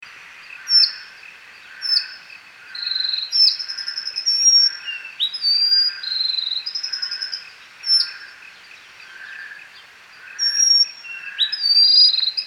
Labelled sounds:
Mountain Wagtail (Motacilla clara)
- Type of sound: duet, song
- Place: Mutinondo Wilderness area, Northern Province, Zambia
- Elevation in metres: 1500
- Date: 2023-12-15